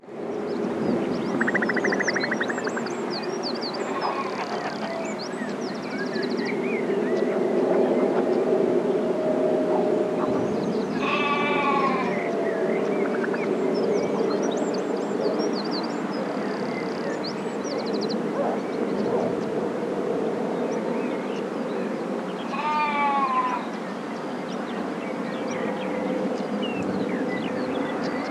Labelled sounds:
Common Cuckoo (Cuculus canorus)
- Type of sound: call
- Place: Teignbridge District (near Manaton), Devon, England, United Kingdom
- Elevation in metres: 340
- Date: 2017-05-14 06:30